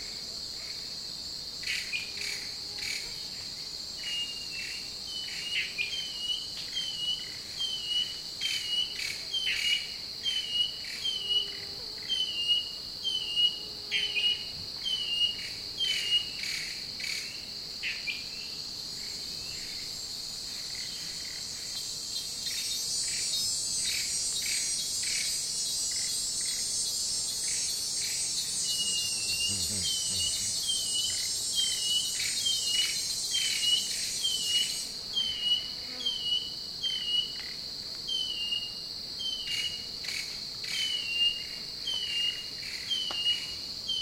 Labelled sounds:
Cinereous Mourner (Laniocera hypopyrra)